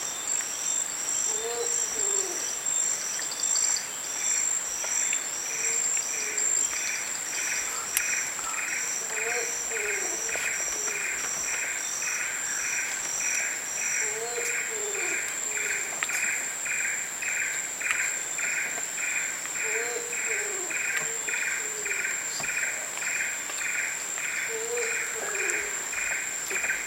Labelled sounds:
Bornean Ground Cuckoo (Carpococcyx radiceus)
- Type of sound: call
- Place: Kinabatangan Jungle Camp, Lower Kinabatangan River, Sabah, Borneo, Malaysia
- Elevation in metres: 20
- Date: 2018-02-20 15:00